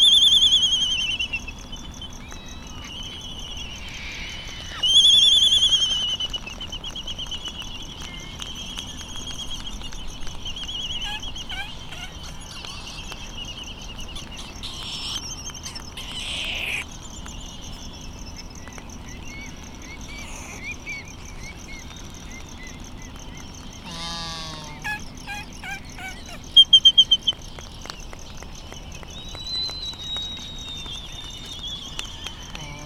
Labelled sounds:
Laysan Albatross (Phoebastria immutabilis)